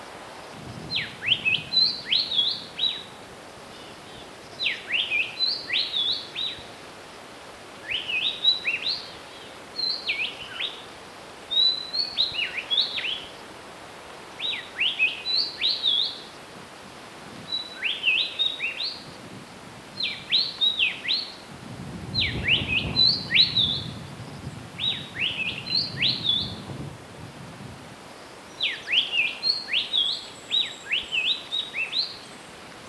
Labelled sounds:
Green-backed Whistler (Pachycephala albiventris)
- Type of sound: song
- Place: Hungduan, Ifugao, Cordillera Administrative Region, Philippines
- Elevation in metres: 1900
- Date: 1985-03-04 13:30
- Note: One in tall forest below the summit of the pass